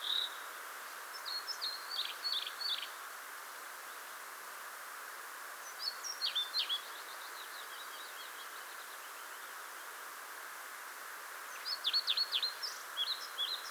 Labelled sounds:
Bluethroat (Luscinia svecica)
- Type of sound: song